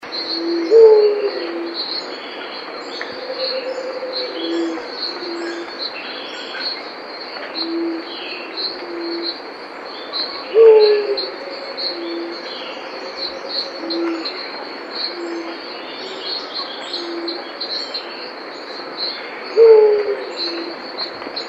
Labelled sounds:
Ochre-bellied Dove (Leptotila ochraceiventris)
- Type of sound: song
- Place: Bosque Protector El Tundo, Sozoranga, Loja, Ecuador
- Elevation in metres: 1700
- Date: 2003-01-25 08:30